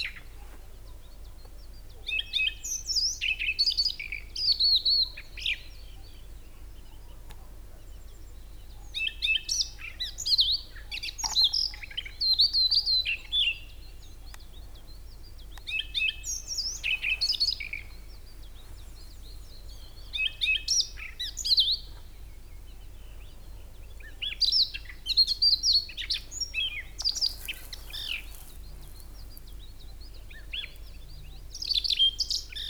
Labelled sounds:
Siberian Rubythroat (Calliope calliope)
- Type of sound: song